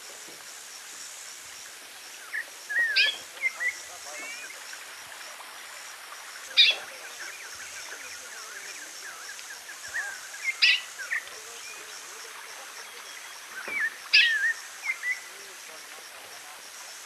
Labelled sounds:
Red-capped Cardinal (Paroaria gularis)
- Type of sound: call
- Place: Rio Itapicurú, Carolina, Maranhão, Brazil
- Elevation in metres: 170
- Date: 2004-01-31 11:40
- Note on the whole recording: DCB 468-4